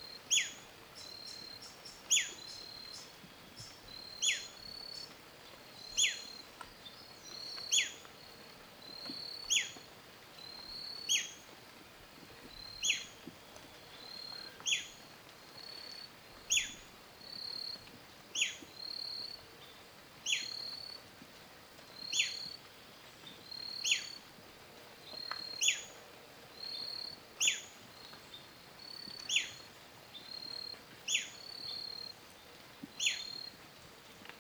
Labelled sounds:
Russet-winged Spadebill (Platyrinchus leucoryphus)
- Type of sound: song